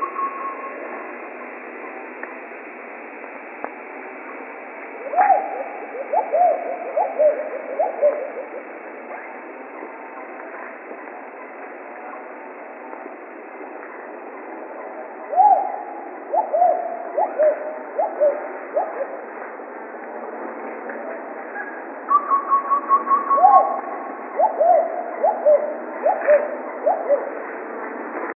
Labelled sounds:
Great Cuckoo-Dove (Reinwardtoena reinwardti)
- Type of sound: song